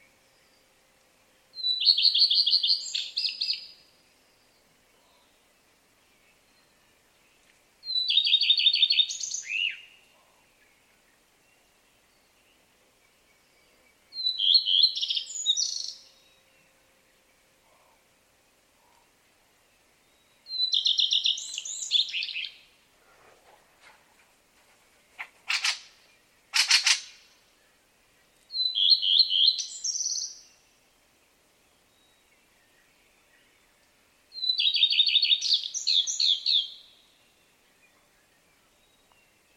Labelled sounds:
Common Redstart (Phoenicurus phoenicurus)
- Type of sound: song